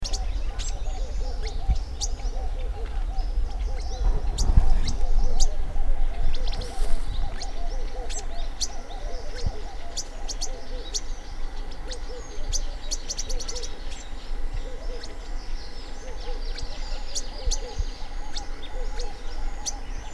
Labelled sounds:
Dybowski's Twinspot (Euschistospiza dybowskii)
- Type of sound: call
- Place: Ngoundaba ranch, Adamawa, Cameroon
- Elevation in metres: 1200
- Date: 1999-02-28 06:30
- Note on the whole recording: small group, mostly contact calls